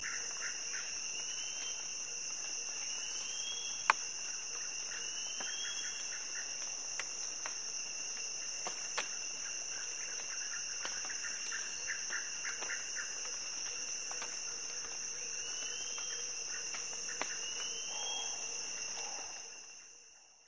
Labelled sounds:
White-tailed Ant Thrush (Neocossyphus poensis)
- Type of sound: song
- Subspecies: poensis
- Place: Forêt classée de Yapo, Lagunes District, Ivory Coast
- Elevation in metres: 70
- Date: 2020-01-16 08:30
- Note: Recorded in degraded secondary forest